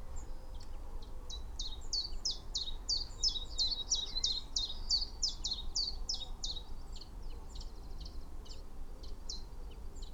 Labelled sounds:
Common Chiffchaff (Phylloscopus collybita)